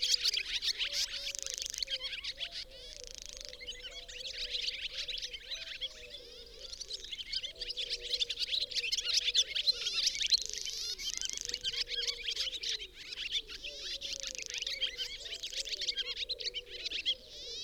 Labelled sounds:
Barn Swallow (Hirundo rustica)